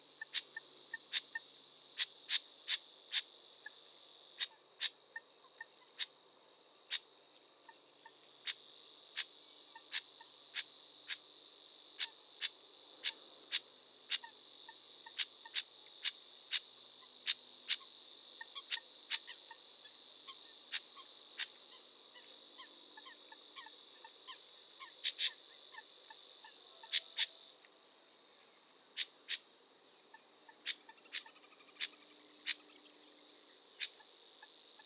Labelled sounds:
Sedge Warbler (Acrocephalus schoenobaenus)
- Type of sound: alarm call
- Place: Saint-Vigor-d'Ymonville, Seine-Maritime, Normandie, France
- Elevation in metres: 0
- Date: 2022-04-28 19:55